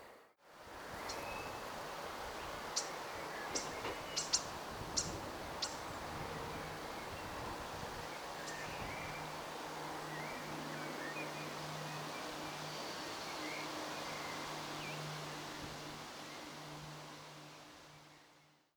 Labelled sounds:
Common Starling (Sturnus vulgaris)
- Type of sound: alarm call